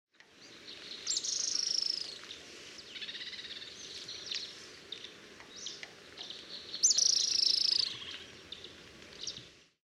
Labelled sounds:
Straneck's Tyrannulet (Serpophaga griseicapilla)
- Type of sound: call
- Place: San Jose de las Salinas, Córdoba, Argentina
- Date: 2013-10-11 06:30
- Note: Also: Suiriri